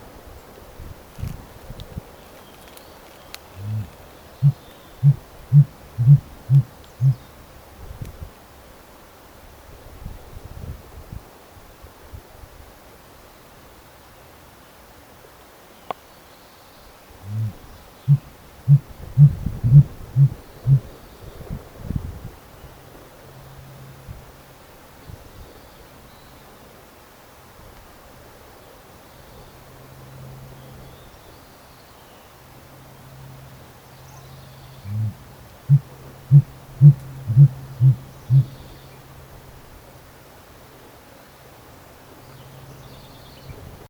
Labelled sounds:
Sooty Grouse (Dendragapus fuliginosus)
- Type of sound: call